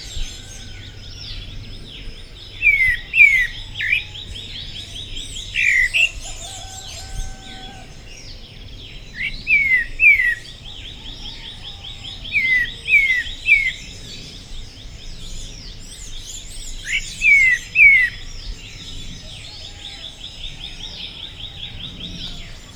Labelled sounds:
Pale-breasted Thrush (Turdus leucomelas)
- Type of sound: song